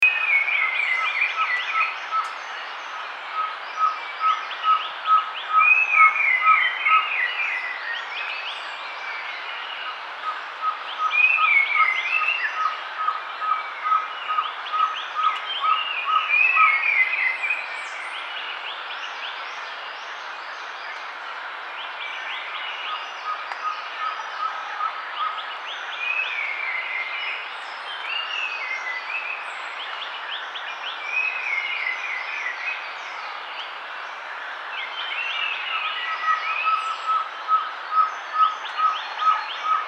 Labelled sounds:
Bar-tailed Trogon (Apaloderma vittatum)
- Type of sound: song
- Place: Vicongwa Camp area, Udzungwa NP, Iringa Region, Tanzania
- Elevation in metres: 1360
- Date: 2017-10-08 05:56